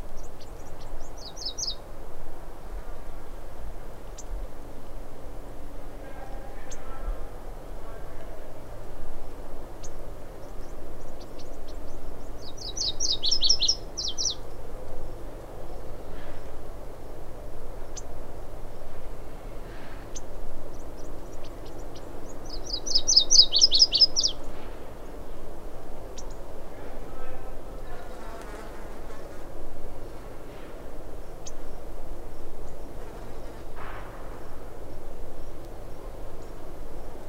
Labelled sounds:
Virginia's Warbler (Leiothlypis virginiae)
- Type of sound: song